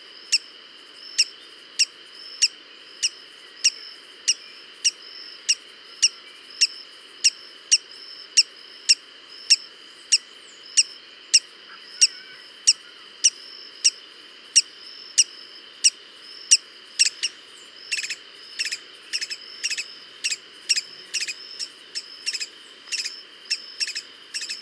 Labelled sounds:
White-bellied Mountaingem (Lampornis hemileucus)
- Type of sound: call